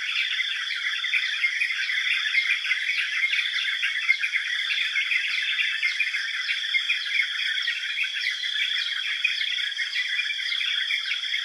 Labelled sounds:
Yellow-vented Bulbul (Pycnonotus goiavier)